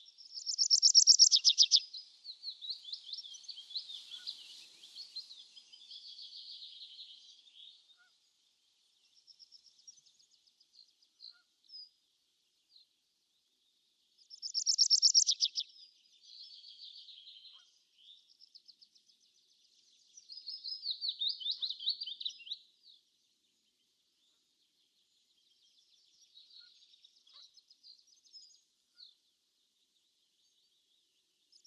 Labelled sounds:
Tree Pipit (Anthus trivialis)